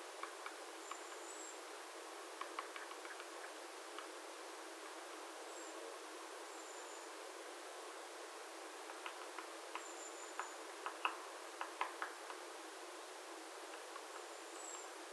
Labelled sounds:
Great Spotted Woodpecker (Dendrocopos major)